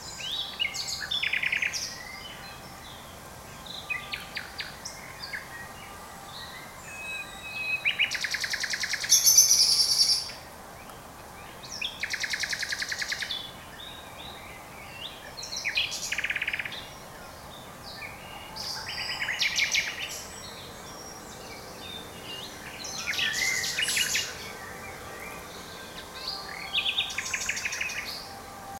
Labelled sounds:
Common Nightingale (Luscinia megarhynchos)
- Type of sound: song